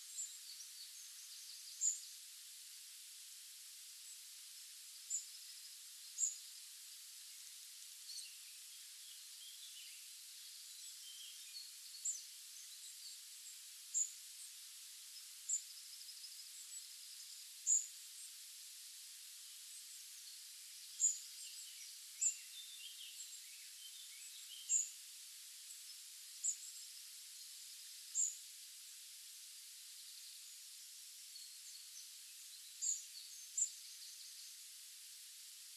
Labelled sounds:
Eurasian Wren (Troglodytes troglodytes)
- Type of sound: begging call